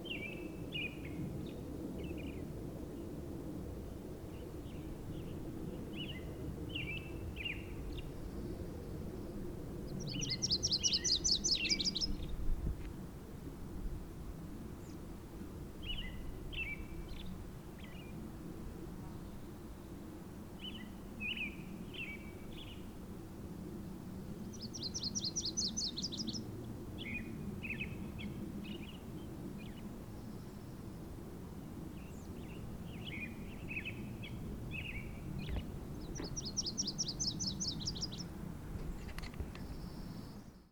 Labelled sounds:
Virginia's Warbler (Leiothlypis virginiae)
- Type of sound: song